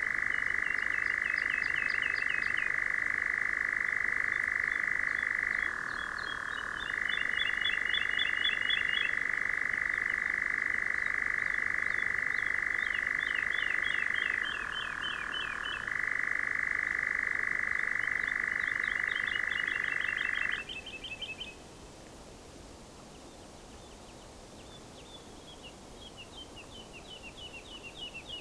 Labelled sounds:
European Nightjar (Caprimulgus europaeus)
- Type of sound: song